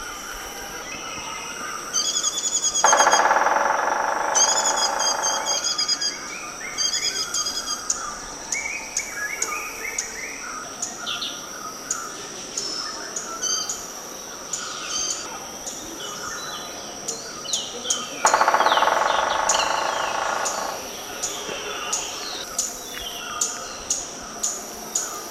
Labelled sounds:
Crimson-backed Flameback (Chrysocolaptes stricklandi)
- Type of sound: drumming
- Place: Udawattakele, Kandy, Sri Lanka
- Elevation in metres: 600
- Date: 2007-03-16 06:30